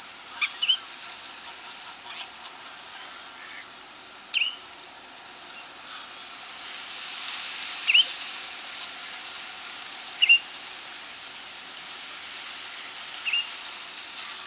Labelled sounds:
Spotted Redshank (Tringa erythropus)
- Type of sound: call
- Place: Nordfriesland (near Reußenköge), Schleswig-Holstein, Germany
- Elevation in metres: 0
- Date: 2018-09-17 06:30
- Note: high pass filter, spotted redshank (Tringa erythropus)?